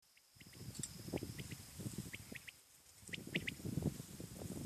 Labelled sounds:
Common Quail (Coturnix coturnix)
- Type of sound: call
- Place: Pitões das Junias, Montalegre, Vila Real, Portugal
- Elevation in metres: 1100
- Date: 2015-05-31 16:35